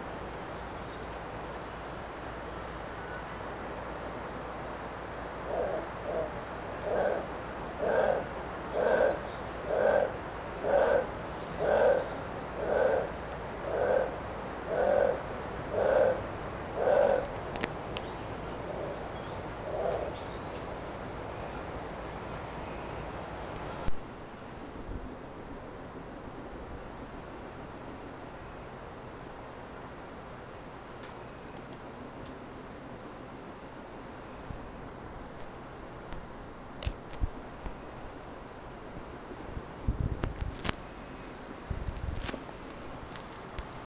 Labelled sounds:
Bare-throated Tiger Heron (Tigrisoma mexicanum)
- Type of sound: call